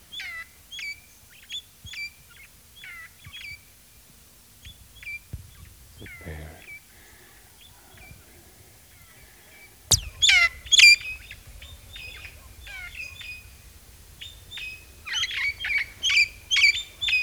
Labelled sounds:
Red-lored Amazon (Amazona autumnalis)
- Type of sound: call